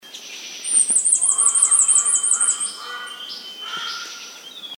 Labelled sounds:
Wallace's Fairywren (Sipodotus wallacii)
- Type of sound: song
- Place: Varirata National Park, National Capital District, Papua New Guinea
- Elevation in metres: 800
- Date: 2007-07-02 11:59